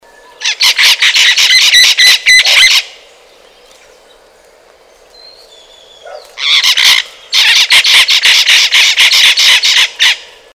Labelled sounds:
White-fronted Amazon (Amazona albifrons)
- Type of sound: call
- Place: Puntarenas, Costa Rica
- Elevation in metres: 1400
- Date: 2013-05-26 05:30
- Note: pair top of tree